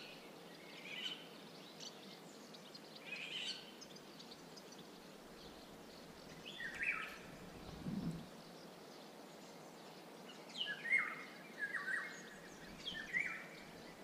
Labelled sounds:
Eurasian Golden Oriole (Oriolus oriolus)